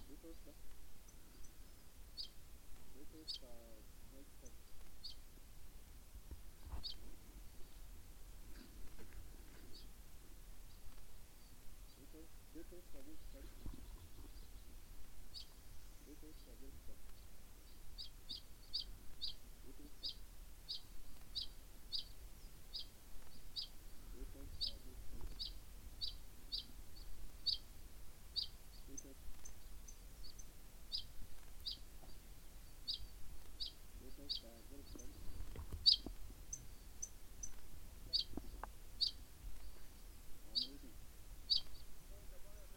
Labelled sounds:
Scarlet-tufted Sunbird (Nectarinia johnstoni)
- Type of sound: call